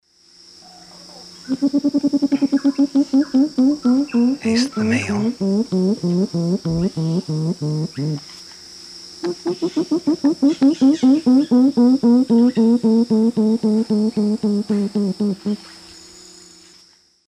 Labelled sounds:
Grey-winged Trumpeter (Psophia crepitans)
- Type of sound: song
- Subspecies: napensis
- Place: Sucumbíos: 'La Selva Jungle Lodge', n bank Río Napo, Ecuador
- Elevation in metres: 220
- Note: Moore et al. 2013: Bird Sounds of Ecuador DVD Domesticated male and female